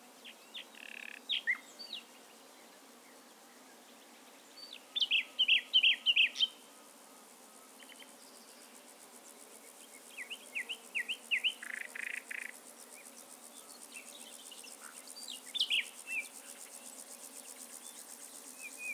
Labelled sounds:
Common Nightingale (Luscinia megarhynchos)
- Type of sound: song